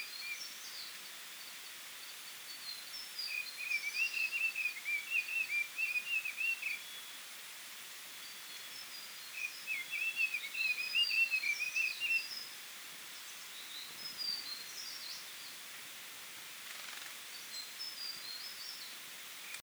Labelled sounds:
Blue-fronted Blue Flycatcher (Cyornis hoevelli)
- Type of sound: song